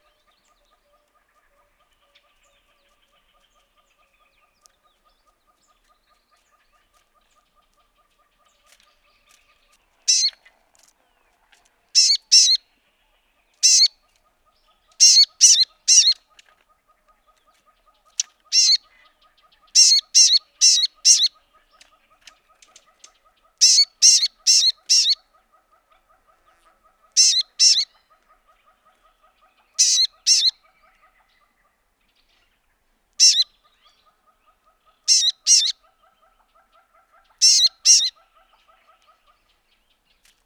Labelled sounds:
Collared Sunbird (Hedydipna collaris)
- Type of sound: call